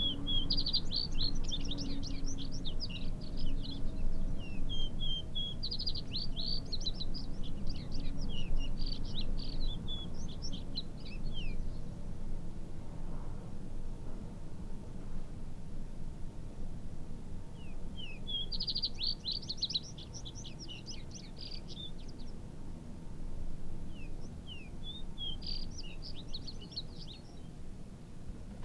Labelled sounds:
Vesper Sparrow (Pooecetes gramineus)
- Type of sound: song